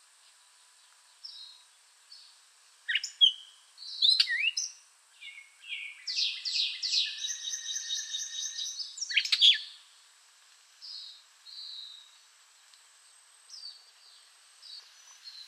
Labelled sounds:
Hooded Oriole (Icterus cucullatus)